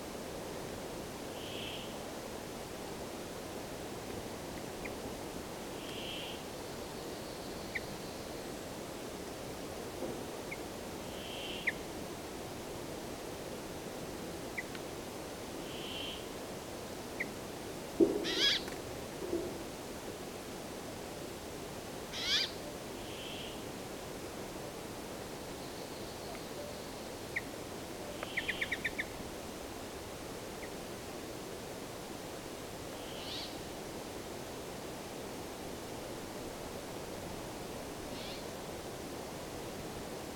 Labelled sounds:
Brambling (Fringilla montifringilla)